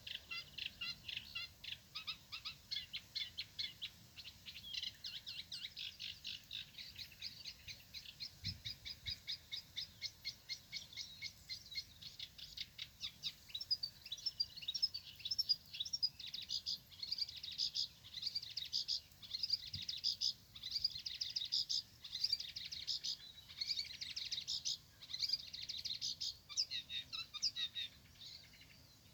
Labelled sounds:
Eurasian Reed Warbler (Acrocephalus scirpaceus)